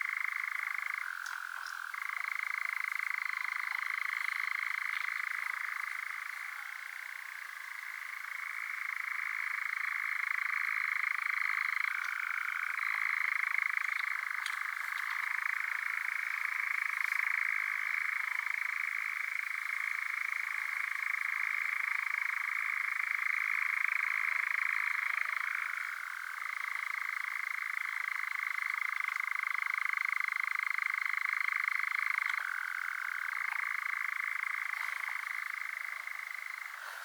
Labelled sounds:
European Nightjar (Caprimulgus europaeus)
- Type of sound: song